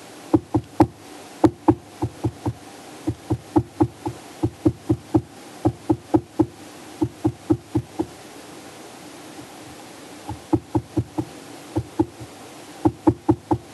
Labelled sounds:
Black Woodpecker (Dryocopus martius)
- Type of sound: drumming